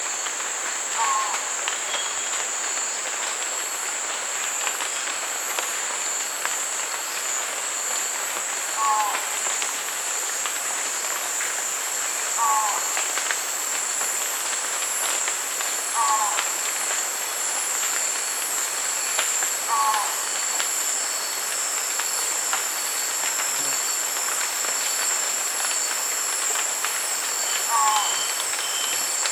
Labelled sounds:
Broad-billed Motmot (Electron platyrhynchum)
- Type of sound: call, song
- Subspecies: platyrhynchum
- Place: Playa de Oro, Esmeraldas Province, Ecuador
- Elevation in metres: 160
- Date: 2012-03-26 9:21